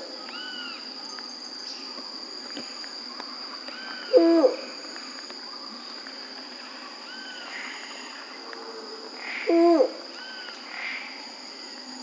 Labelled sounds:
Zigzag Heron (Zebrilus undulatus)
- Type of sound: song